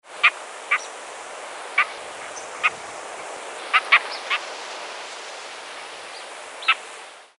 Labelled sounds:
White-rumped Tanager (Cypsnagra hirundinacea)
- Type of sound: call
- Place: Laguna Blanca, San Pedro, Paraguay
- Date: 2000-04-22